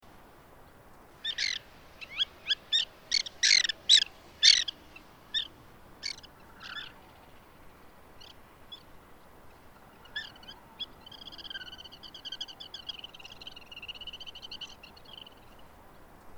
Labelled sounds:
Black Turnstone (Arenaria melanocephala)
- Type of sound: call
- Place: Oyhut Game Range, Ocean Shores, Grays Harbor Co., Washington, United States
- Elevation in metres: 10
- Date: 2012-09-08 15:00
- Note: natural vocalizations; calls from a small flock flying by and landing on mudflats surrounding a brackish pool